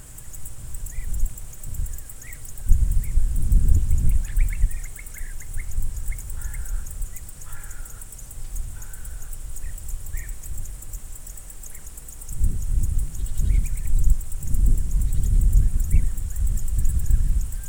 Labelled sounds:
European Bee-eater (Merops apiaster)